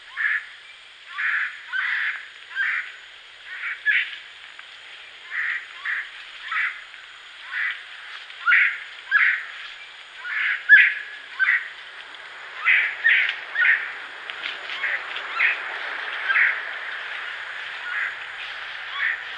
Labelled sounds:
Trumpet Manucode (Phonygammus keraudrenii)
- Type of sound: call